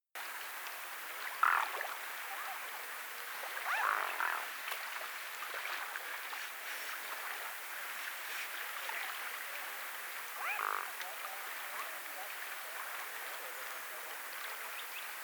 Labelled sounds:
Mute Swan (Cygnus olor)
- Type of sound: call
- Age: adult
- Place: Lech hinter Pitzling, Landsberg am Lech, Oberbayern, Bayern, Germany
- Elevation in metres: 600
- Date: 2019-12-29 13:26
- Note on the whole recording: a group of Mute Swans, communicating with each other by little and big calls